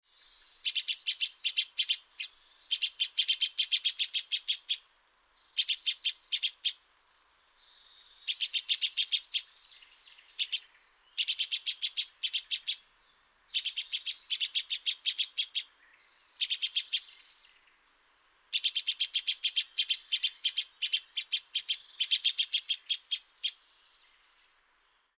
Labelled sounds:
Song Thrush (Turdus philomelos)
- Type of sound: alarm call
- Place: Gmina Leoncin, Nowy Dwór Mazowiecki County, Masovian Voivodeship, Poland
- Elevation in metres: 70
- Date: 2015-05-14 11:00